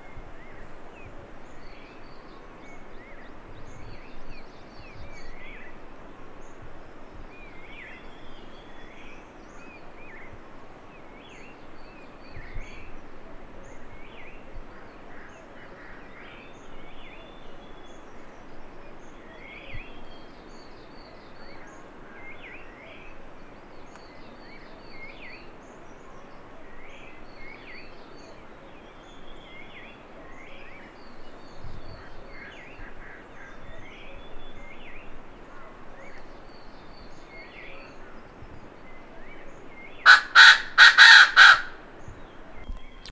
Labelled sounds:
Koklass Pheasant (Pucrasia macrolopha)
- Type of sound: song